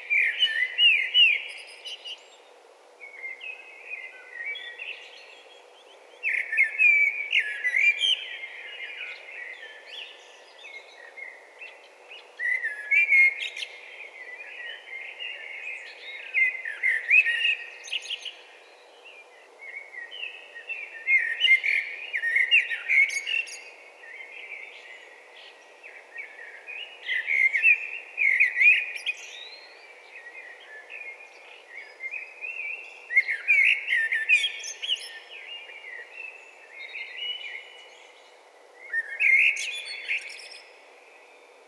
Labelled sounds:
Common Blackbird (Turdus merula)
- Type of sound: song